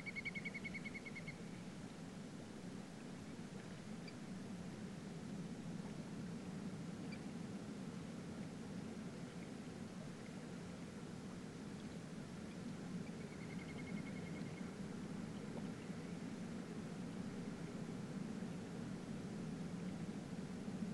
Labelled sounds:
Eurasian Whimbrel (Numenius phaeopus)
- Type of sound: nocturnal flight call